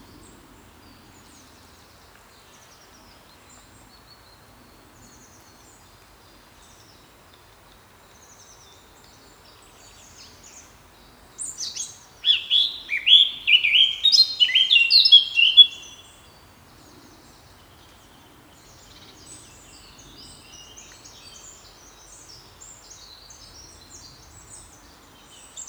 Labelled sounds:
Eurasian Blackcap (Sylvia atricapilla)
- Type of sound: song